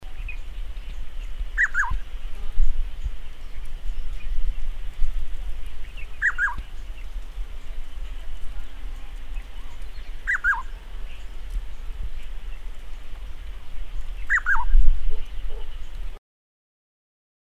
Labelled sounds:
Rusty-cheeked Scimitar Babbler (Erythrogenys erythrogenys)
- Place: Shemgang, Bhutan
- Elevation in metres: 1200
- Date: 2010-01-05